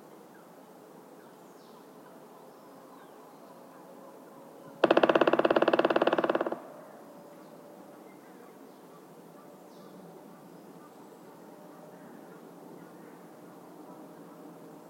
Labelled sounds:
Black Woodpecker (Dryocopus martius)
- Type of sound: drumming